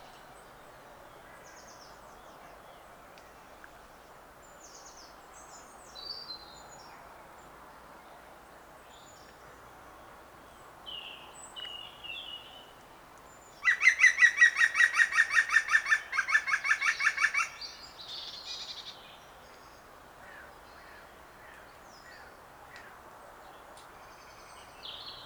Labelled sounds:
European Green Woodpecker (Picus viridis)
- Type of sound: song